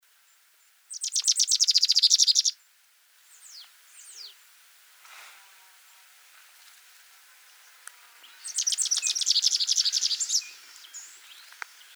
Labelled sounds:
Greenish Yellow Finch (Sicalis olivascens)
- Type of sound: song
- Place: ca 8 km E Cieneguilla Valley, Lima dept., Peru
- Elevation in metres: 2400
- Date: 2009-05-23 12:15